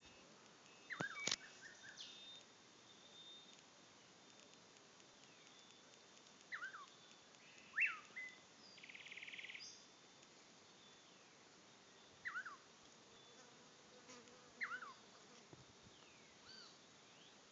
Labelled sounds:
Rosy Thrush-tanager (Rhodinocichla rosea)
- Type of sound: song
- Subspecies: schistacea
- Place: Chacalilla, San Blas, Nayarit, Mexico
- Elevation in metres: 10
- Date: 2015-06-14 11:57